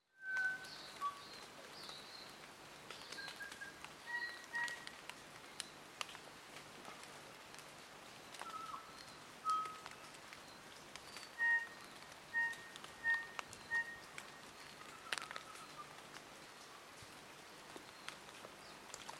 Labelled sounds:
North Island Kokako (Callaeas wilsoni)
- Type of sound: call, song
- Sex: female, male
- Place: Hunua, Auckland, Auckland, New Zealand
- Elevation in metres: 360
- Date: 2016-04-24 09:00
- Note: Unmodified recording, bird was seen at the top of tall tree in deep bush, near Piggot's hut. Female was heard calling from further away. Rain in background